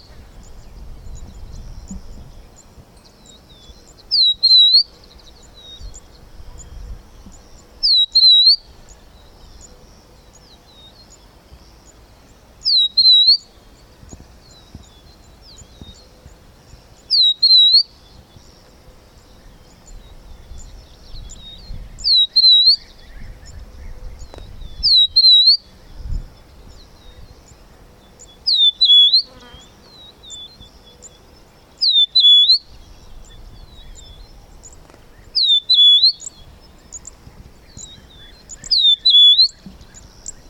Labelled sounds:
Rufous-naped Lark (Mirafra africana)
- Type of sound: call